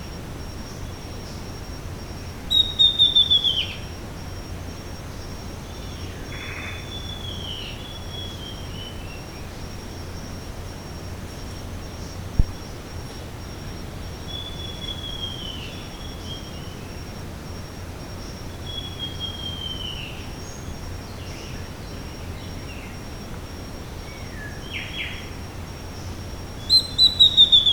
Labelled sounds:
Southern Chestnut-tailed Antbird (Sciaphylax hemimelaena)
- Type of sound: song
- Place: Aerodromo, Peru
- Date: 2009-07-29